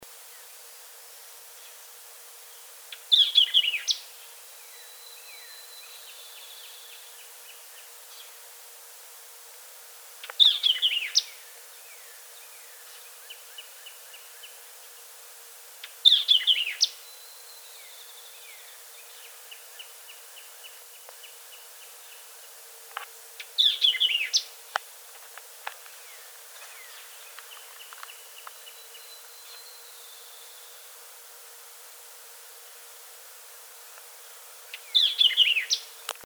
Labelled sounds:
White-eyed Vireo (Vireo griseus)
- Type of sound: song
- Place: 2 (near New Church), Accomack, Virginia, United States
- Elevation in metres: 10
- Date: 1993-05-01
- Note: Song from a bird in dense second growth in an old clearcut